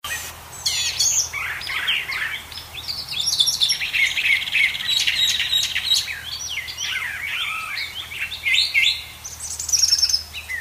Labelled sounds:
Brown Thrasher (Toxostoma rufum)
- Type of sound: song
- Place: Tama (near Burlington), Des Moines, Iowa, United States
- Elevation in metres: 220
- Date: 2017-04-17 17:30
- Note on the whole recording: Typical songs from 2 countersinging birds at edge of deciduous forest. Closer bird is about 50ft above me. Amplified and high pass filter with Audacity